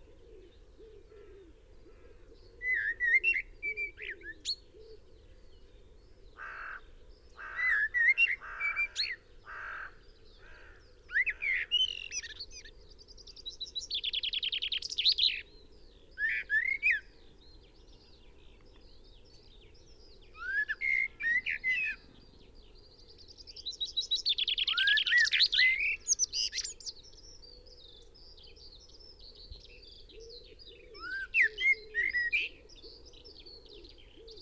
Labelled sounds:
Common Blackbird (Turdus merula)
- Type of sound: song